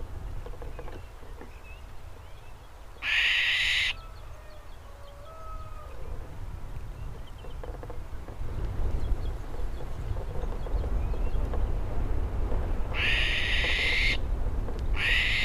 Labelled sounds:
Black-winged Kite (Elanus caeruleus)